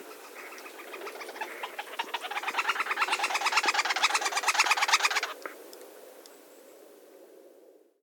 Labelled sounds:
Eurasian Three-toed Woodpecker (Picoides tridactylus)
- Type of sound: call
- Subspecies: alpinus
- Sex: female
- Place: Flühli, Entlebuch, Obwalden, Switzerland
- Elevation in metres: 1400
- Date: 2021-10-17 11:00
- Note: agitated interaction call, same ind. as XC680895